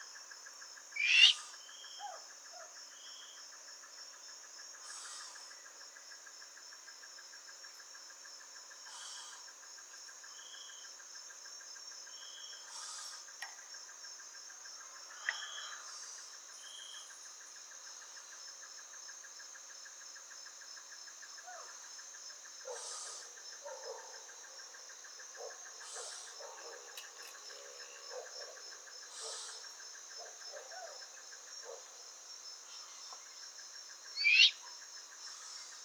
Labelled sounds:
Brown Fish Owl (Ketupa zeylonensis)
- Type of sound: begging call